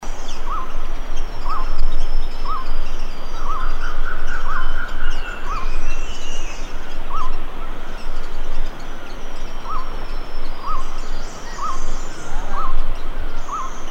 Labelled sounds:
White-naped Yuhina (Yuhina bakeri)
- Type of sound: call
- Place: Eaglenest Wildlife Sanctuary, Arunachal Pradesh, India
- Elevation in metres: 1300
- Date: 2011-04-21 12:25
- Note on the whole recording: 95% sure that the continuous chattering at low frequency in this cut was made by this species (flock high in subcanopy)